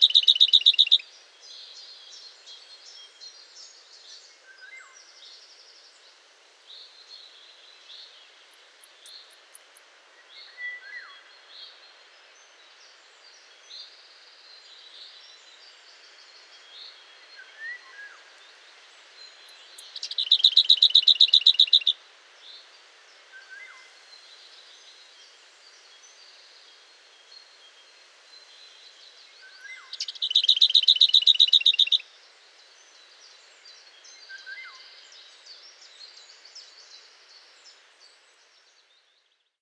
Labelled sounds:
Lesser Whitethroat (Curruca curruca)
- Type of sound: song